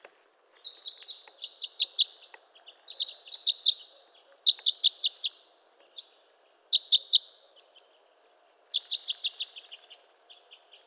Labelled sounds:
Red Crossbill (Loxia curvirostra)
- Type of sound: flight call
- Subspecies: stricklandi
- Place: Mex DF entrance Desierto de los Leones, Mexico
- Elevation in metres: 2900
- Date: 2023-07-05 09:19